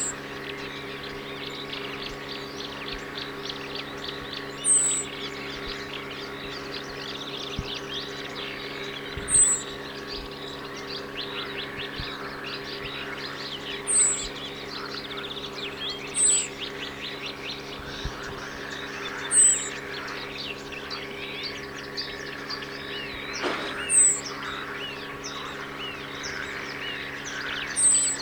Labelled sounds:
Yellowhammer (Emberiza citrinella)
- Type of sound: call